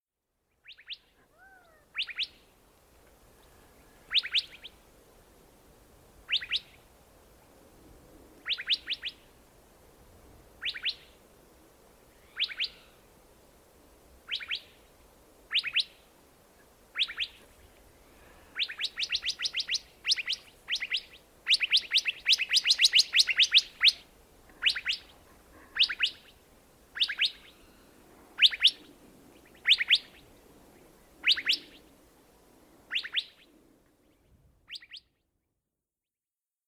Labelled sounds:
Gambel's Quail (Callipepla gambelii)
- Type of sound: call
- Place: Cave Creek Ranch, Portal, Cochise County, Arizona, United States
- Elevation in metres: 1500
- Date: 2016-05-12 06:30
- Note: Clean recording of this common bird of the Chihuahuan desert